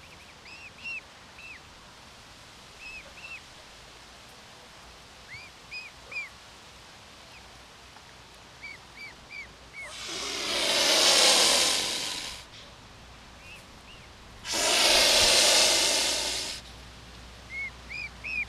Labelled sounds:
Mute Swan (Cygnus olor)